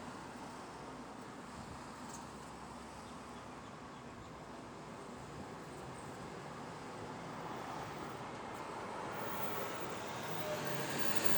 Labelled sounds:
Common Myna (Acridotheres tristis)
- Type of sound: song